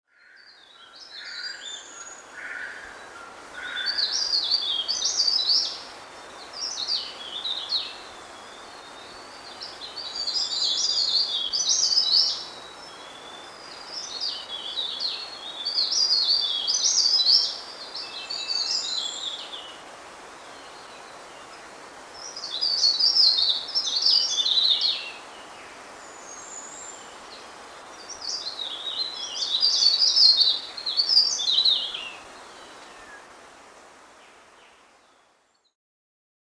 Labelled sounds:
Mountain Leaf Warbler (Phylloscopus trivirgatus)
- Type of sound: song
- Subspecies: kinabaluensis
- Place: Mount Kinabalu, Sabah, Borneo, Malaysia
- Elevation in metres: 1700